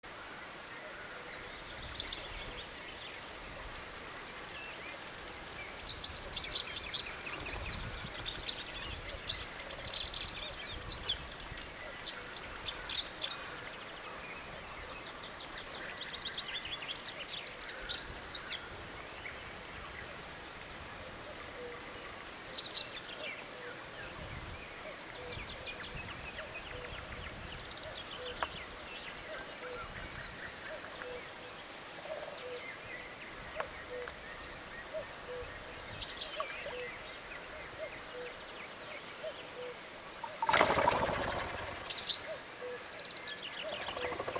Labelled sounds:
White Wagtail (Motacilla alba)
- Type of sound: call, song
- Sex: male
- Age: adult
- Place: Malyi Ermuchash, Kilemarskiy Rayon, Mari El Republic, Russian Federation
- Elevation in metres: 90
- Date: 2023-05-21 03:30